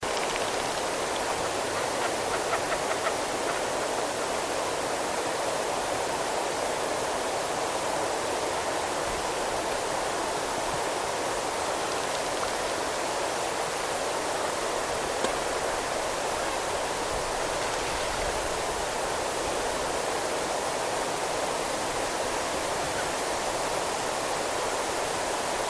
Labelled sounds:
Bufflehead (Bucephala albeola)
- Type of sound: call, wing noise
- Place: Black Rock Park, Croton, New York, United States
- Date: 2015-01-25 16:30
- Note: Two cuts pasted together; recorded a similar call three days ago